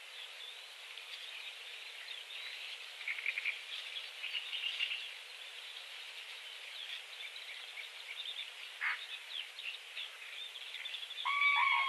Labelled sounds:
Common Crane (Grus grus)